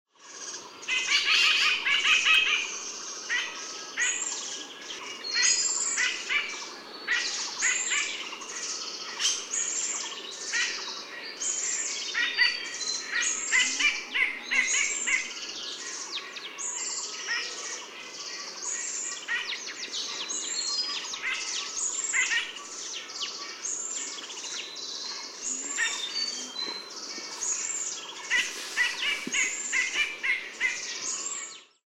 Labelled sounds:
White-throated Bulbul (Alophoixus flaveolus)
- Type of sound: call
- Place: Eagle Nest, Sessni area and lower, Arrunachal Pradesh, India
- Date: 2018-04-02 07:00